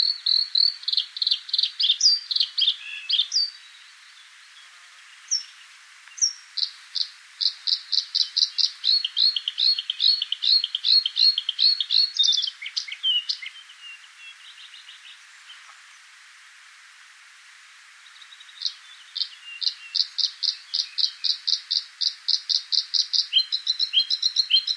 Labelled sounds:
Bluethroat (Luscinia svecica)
- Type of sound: song